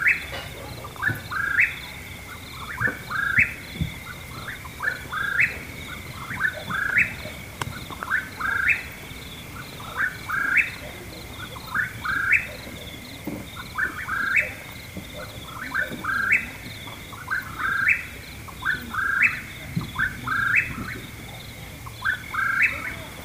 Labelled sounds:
Mexican Whip-poor-will (Antrostomus arizonae)
- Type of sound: song